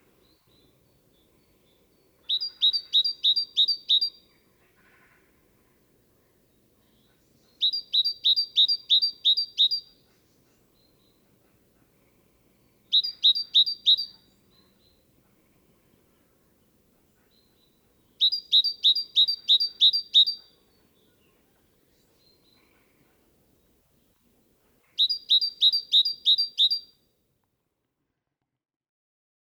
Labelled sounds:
Great Tit (Parus major)
- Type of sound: song